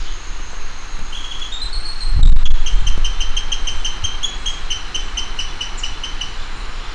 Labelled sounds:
Scale-crested Pygmy Tyrant (Lophotriccus pileatus)
- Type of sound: song
- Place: Vereda Chicoral, Municipo La Cumbre, Valle del Cauca, Colombia
- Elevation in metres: 1800
- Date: 2008-10-23 06:07